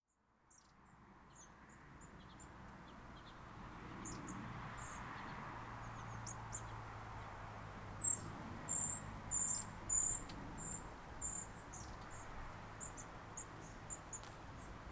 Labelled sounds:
Eurasian Treecreeper (Certhia familiaris)
- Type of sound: call
- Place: The Montaighs, United Kingdom
- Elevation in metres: 10
- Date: 2020-07-21 15:30